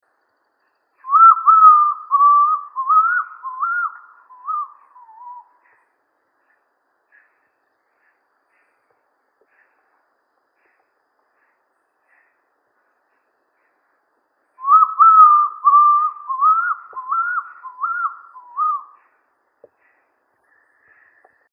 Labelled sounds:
Oriental Bay Owl (Phodilus badius)
- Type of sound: song
- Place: Kaeng Krachan National Park, Ban Krang, Thailand
- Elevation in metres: 320
- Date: 2012-03-14